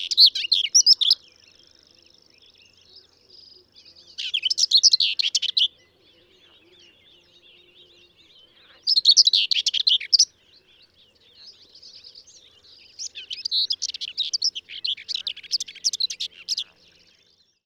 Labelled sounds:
Common Whitethroat (Curruca communis)
- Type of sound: song